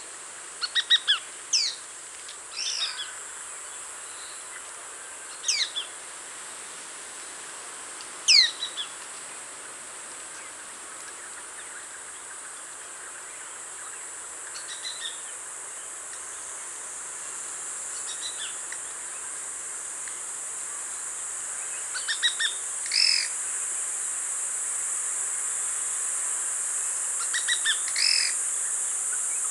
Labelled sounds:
White-whiskered Spinetail (Synallaxis candei)
- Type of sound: song